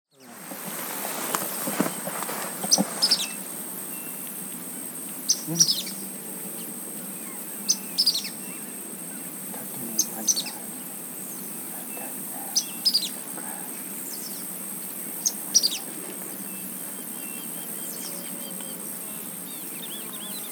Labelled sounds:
River Tyrannulet (Serpophaga hypoleuca)
- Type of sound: call, song
- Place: Iranduba, State of Amazonas, Brazil
- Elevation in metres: 10
- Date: 2017-09-20 10:30
- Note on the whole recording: Response to playback from a bird about 4m in Gynerium amid in tall grass on young growth river island. Simultaneously recorded by Bret Whitney